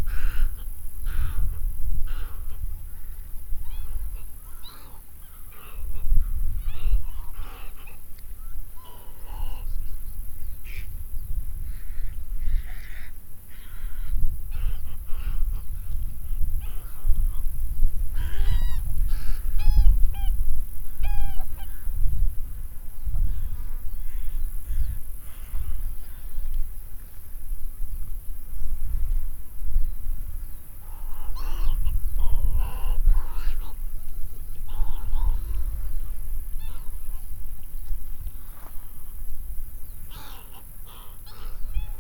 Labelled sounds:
Snowy Egret (Egretta thula)
- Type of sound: call